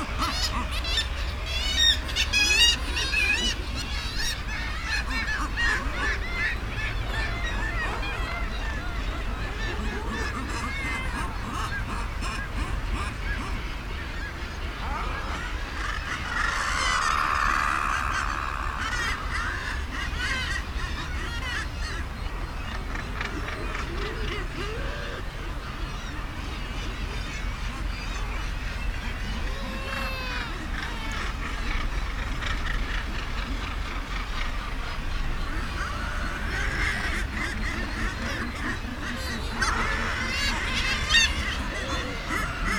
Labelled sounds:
Common Murre (Uria aalge)
- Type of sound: call